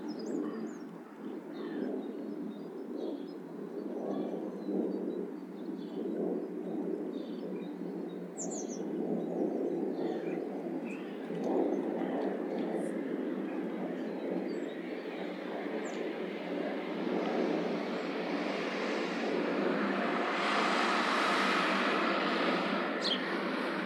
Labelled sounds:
House Sparrow (Passer domesticus)
- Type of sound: call